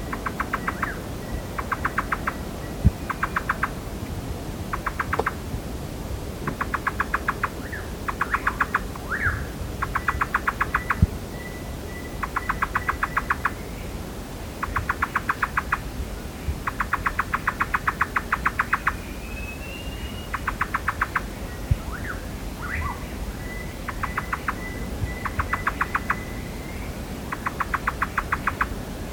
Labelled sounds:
Blackish Tapaculo (Scytalopus latrans)
- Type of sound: song